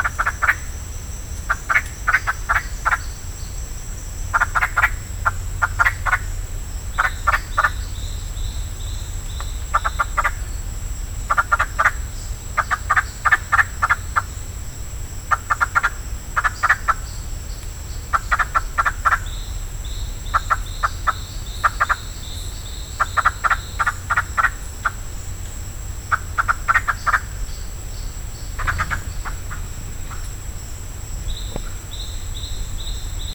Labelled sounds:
Song Wren (Cyphorhinus phaeocephalus)
- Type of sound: call